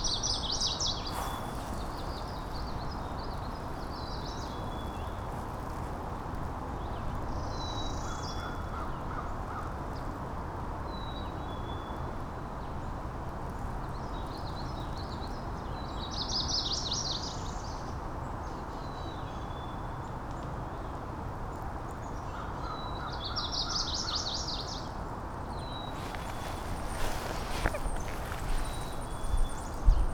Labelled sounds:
Chestnut-sided Warbler (Setophaga pensylvanica)
- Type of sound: song